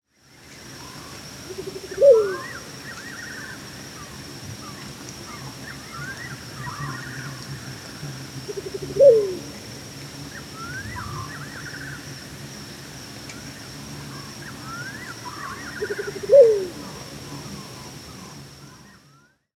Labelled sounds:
Southern White-faced Owl (Ptilopsis granti)
- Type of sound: song
- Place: Manyeleti Game Reserve, South Africa
- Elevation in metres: 360
- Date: 2023-09-30 21:30